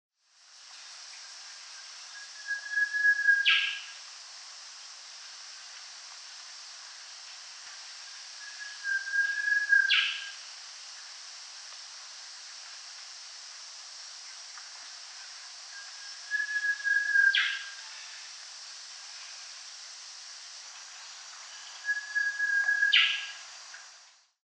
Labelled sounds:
Mangrove Whistler (Pachycephala cinerea)
- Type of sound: song
- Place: Kalatang, South Andaman County, Andaman and Nicobar Islands, India
- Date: 2017-04-24 9:00